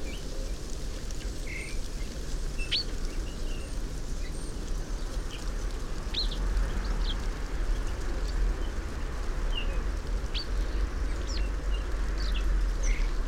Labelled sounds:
Eurasian Bullfinch (Pyrrhula pyrrhula)
- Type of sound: subsong